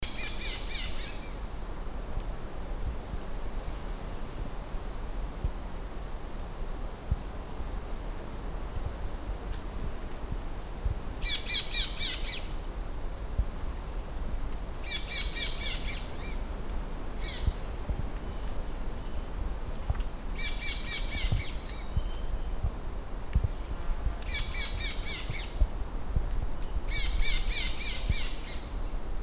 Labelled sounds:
Silvery-throated Jay (Cyanolyca argentigula)
- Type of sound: call
- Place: Providencia Road, Costa Rica
- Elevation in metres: 2500
- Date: 2012-05-05